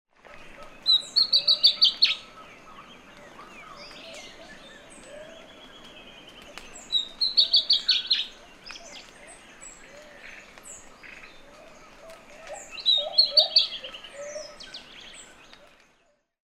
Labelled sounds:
Bertoni's Antbird (Drymophila rubricollis)
- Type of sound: song
- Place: Salesópolis, São Paulo, Brazil
- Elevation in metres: 1200
- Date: 2016-10-31 09:30